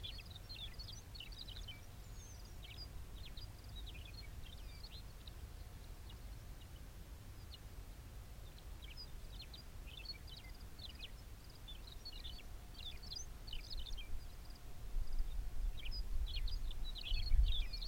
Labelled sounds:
Thick-billed Longspur (Rhynchophanes mccownii)
- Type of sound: song